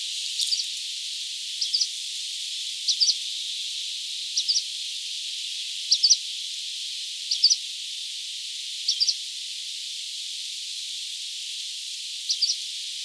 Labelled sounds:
Hume's Leaf Warbler (Phylloscopus humei)
- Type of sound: call
- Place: Gedser, Gedser bird observatory and ringing station (GFU), Denmark
- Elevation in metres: 10
- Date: 2022-11-04 14:21